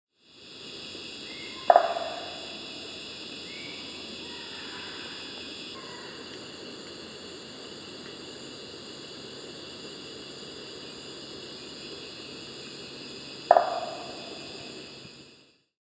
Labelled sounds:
Red-necked Woodpecker (Campephilus rubricollis)